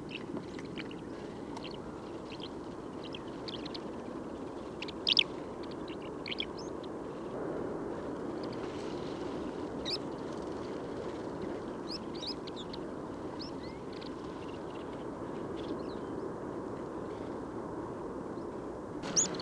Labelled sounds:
Lapland Longspur (Calcarius lapponicus)
- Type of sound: flight call